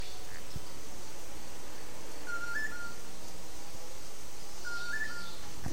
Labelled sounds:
Long-tailed Manakin (Chiroxiphia linearis)
- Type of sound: song
- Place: Monteverde, Costa Rica
- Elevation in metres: 1800
- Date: 2012-04-12